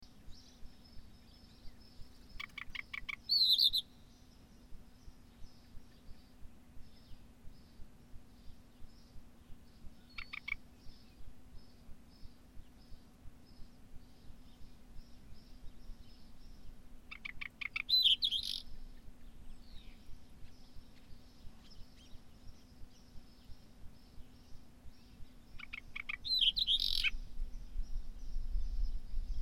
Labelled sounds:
Black Wheatear (Oenanthe leucura)
- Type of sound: song
- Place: Tajo - Salor (near Herreruela), Cáceres, Extremadura, Spain
- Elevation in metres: 200
- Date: 2015-06-05 09:30